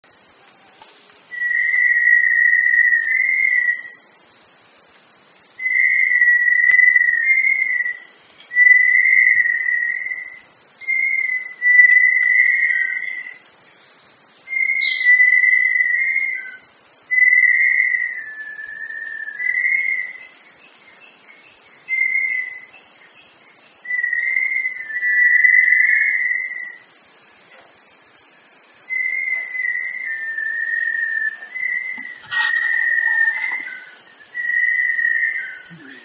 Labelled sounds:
Little Tinamou (Crypturellus soui)
- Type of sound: song
- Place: Nerópolis, Goiás-Fundação Paulo de Tarso, Brazil
- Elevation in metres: 850
- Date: 2018-03-02 7:00
- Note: Uma convenção de Tururins!